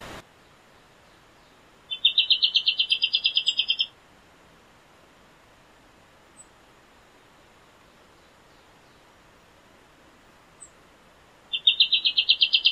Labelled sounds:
Pacific Antwren (Myrmotherula pacifica)
- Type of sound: call, song
- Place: Victoria, Caldas, Colombia
- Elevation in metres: 650
- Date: 2016-05-30 07:30